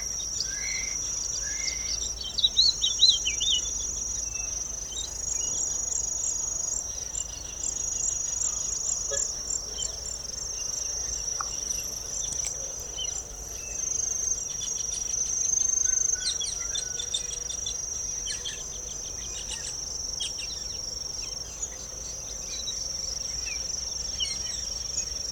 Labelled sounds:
Northern Crombec (Sylvietta brachyura)